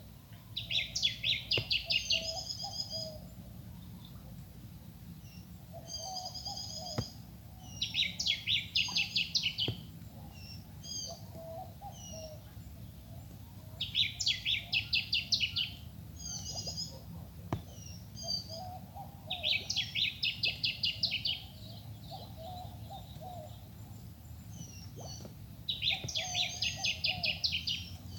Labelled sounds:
Lemon-bellied Flyrobin (Microeca flavigaster)
- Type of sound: song